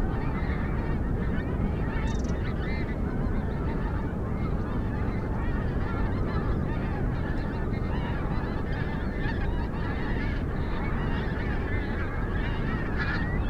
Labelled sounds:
Pink-footed Goose (Anser brachyrhynchus)